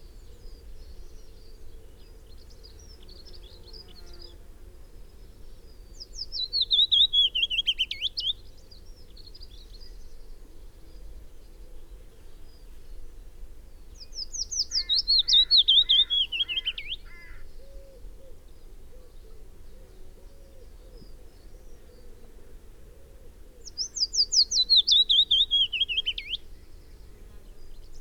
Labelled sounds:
Willow Warbler (Phylloscopus trochilus)
- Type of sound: song